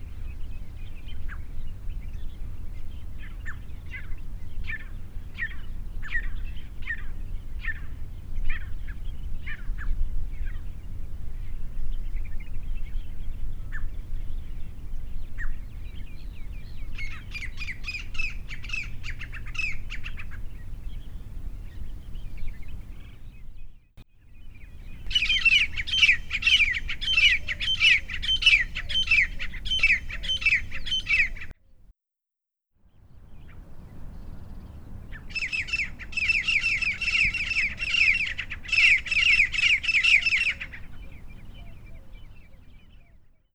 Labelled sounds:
Grey Francolin (Ortygornis pondicerianus)
- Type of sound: call